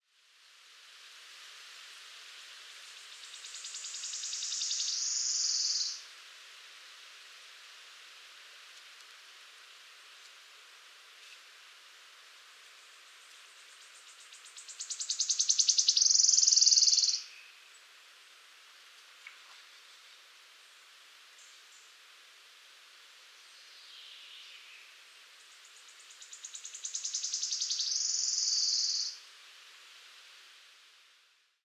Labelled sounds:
Wood Warbler (Phylloscopus sibilatrix)
- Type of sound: song
- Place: Arrondissement de Langres (near Auberive), Haute-Marne, Grand Est, France
- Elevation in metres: 400
- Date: 2022-07-09 15:00